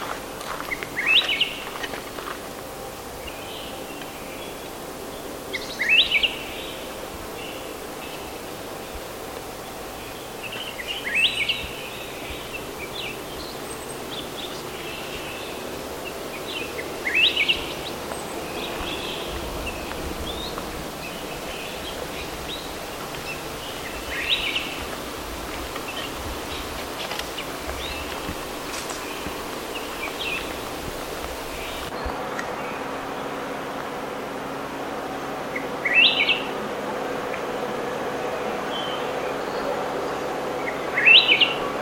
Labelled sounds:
Black-crested Bulbul (Rubigula flaviventris)
- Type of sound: song
- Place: Nam Kading, Laos
- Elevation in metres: 500
- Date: 2015-02-04 08:30